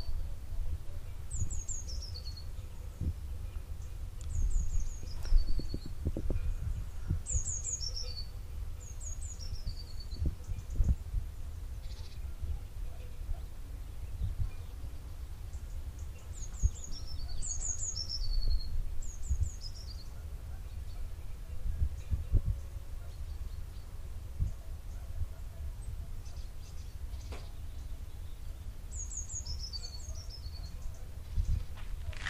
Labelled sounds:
Eurasian Blue Tit (Cyanistes caeruleus)
- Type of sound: song